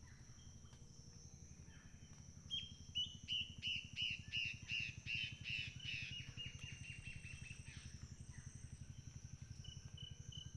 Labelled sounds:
Yellow-browed Antbird (Hypocnemis hypoxantha)
- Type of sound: chur calls and song (duets)